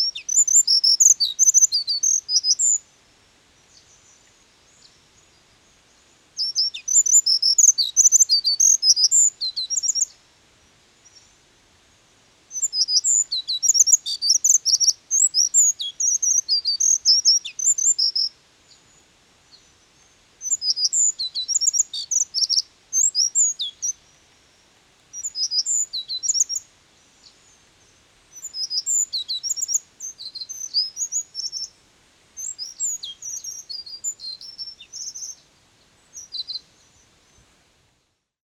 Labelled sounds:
Plumbeous Water Redstart (Phoenicurus fuliginosus)
- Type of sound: song